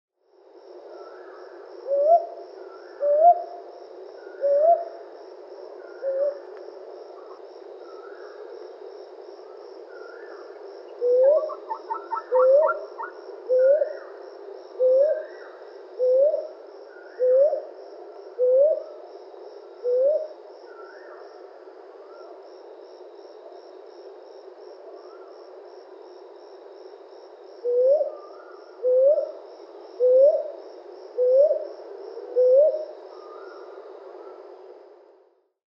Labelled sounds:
Brown Hawk-Owl (Ninox scutulata)
- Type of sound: song
- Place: Nameri Eco Camp, Assam, India
- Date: 2018-03-29 05:00